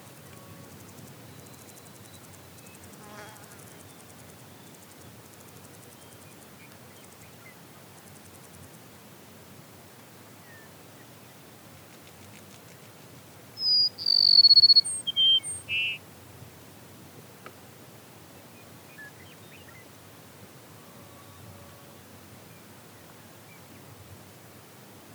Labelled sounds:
Cassin's Sparrow (Peucaea cassinii)
- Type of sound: song